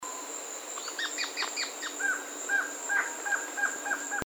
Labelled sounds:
Black Manakin (Xenopipo atronitens)
- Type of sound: song
- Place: Sabakoe Rd, Suriname
- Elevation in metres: 20
- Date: 2011-03-15 10:30
- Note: Natural song from unseen bird within 4m tall trees on white sand